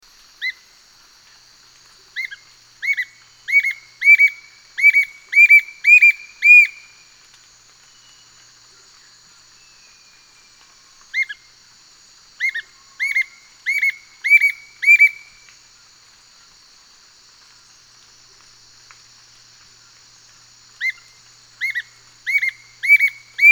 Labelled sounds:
Bright-rumped Attila (Attila spadiceus)
- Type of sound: song
- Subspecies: spadiceus
- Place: Yasuní Research Station, Parque Nacional Yasuní, Orellana, Ecuador
- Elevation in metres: 250
- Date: 2011-01-08 07:00